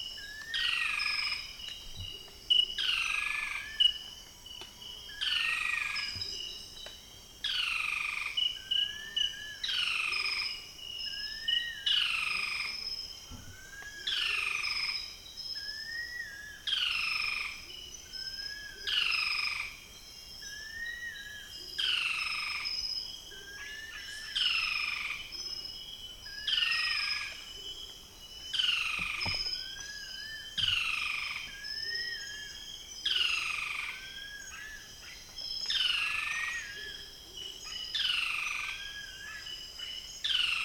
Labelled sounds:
Olive-backed Foliage-gleaner (Automolus infuscatus)